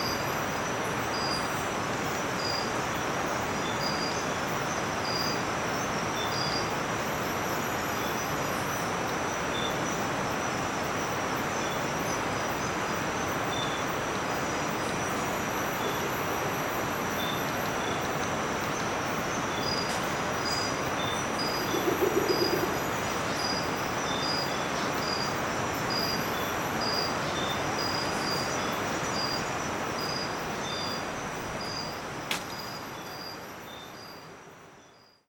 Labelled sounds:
Band-bellied Owl (Pulsatrix melanota)
- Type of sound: song